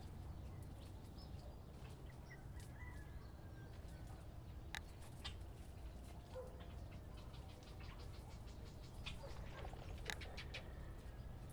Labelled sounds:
Red-winged Blackbird (Agelaius phoeniceus)
- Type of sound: song